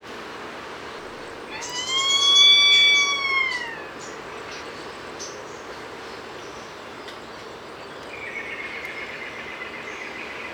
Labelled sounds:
Philippine Megapode (Megapodius cumingii)
- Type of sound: song
- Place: Selingan "turtle" Island, Sabah Borneo, Malaysia
- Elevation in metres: 0
- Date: 2014-01-02 15:42
- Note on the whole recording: The island power generator in the background could be heard all over the island